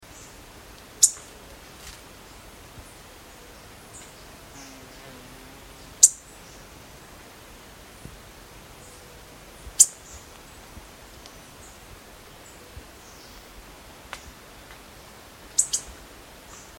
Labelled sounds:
Cabanis's Seedeater (Amaurospiza concolor)
- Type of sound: call
- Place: Cerro Gaital, Anton, Cocle, Panama
- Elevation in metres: 700
- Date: 2008-08-28 9:00
- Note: Call notes of a female